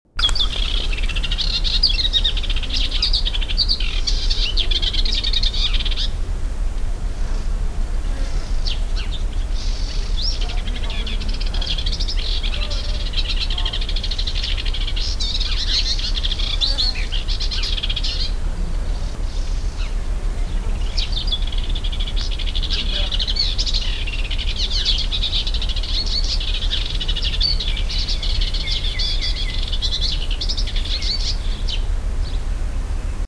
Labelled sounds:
Sykes's Warbler (Iduna rama)
- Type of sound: song
- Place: Topar Village, Almaty Province, Kazakhstan
- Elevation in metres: 361
- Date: 2008-06-19 15:00